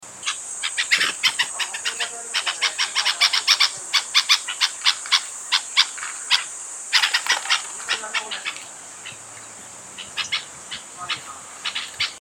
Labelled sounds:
Red-vented Bulbul (Pycnonotus cafer)
- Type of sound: call
- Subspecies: haemorrhousus
- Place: Sinharaja NP, Ratnapura, Sri Lanka
- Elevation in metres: 500
- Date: 2014-12-16